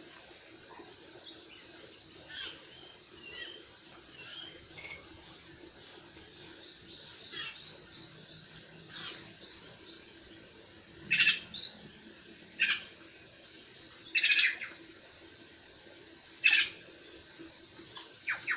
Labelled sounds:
Black-chested Jay (Cyanocorax affinis)